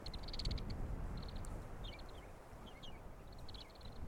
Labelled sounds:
Lapland Longspur (Calcarius lapponicus)
- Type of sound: flight call
- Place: Knokke-Heist, West Flanders, Flanders, Belgium
- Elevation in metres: 0
- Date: 2020-12-17 13:00
- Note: Birds in flight but I had the sun in the eyes... and according to me, the bird had not withe on the wings nor the tail. Confirmed on the field as Lapland also via the forum. ME66 + Mixpre 3, not edited. Salt marsh